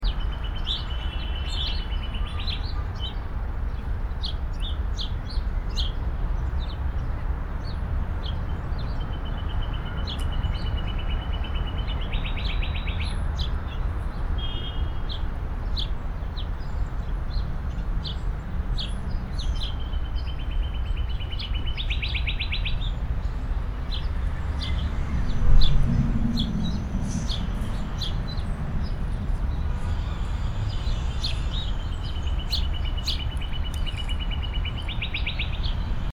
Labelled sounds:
Northern Cardinal (Cardinalis cardinalis)
- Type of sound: song
- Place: New York, New York County, New York, United States
- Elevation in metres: 40
- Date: 2019-04-09 15:25
- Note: Please, I don't know American birds but there were at least one couple of these birds in Central Park